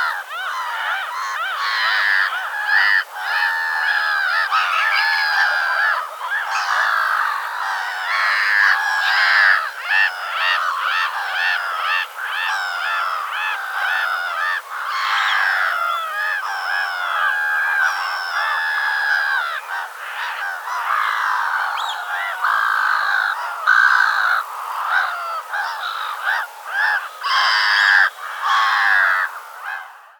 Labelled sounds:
Black-headed Gull (Chroicocephalus ridibundus)
- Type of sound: call